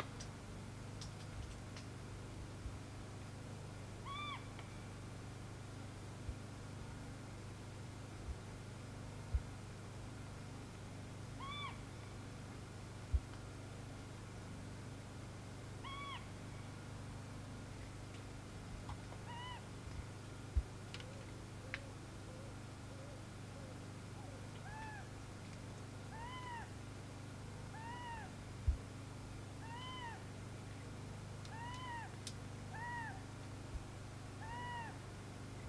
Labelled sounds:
Stygian Owl (Asio stygius)
- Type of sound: call